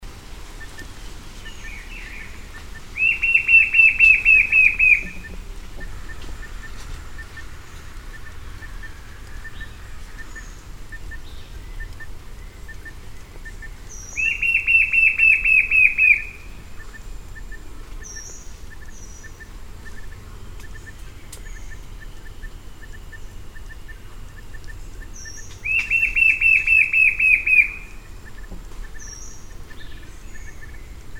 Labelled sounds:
White-shouldered Fire-eye (Pyriglena leucoptera)
- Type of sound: song
- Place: Lençois, Bahia. Road to Remanso, Brazil
- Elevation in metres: 480
- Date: 2001-11-20 06:57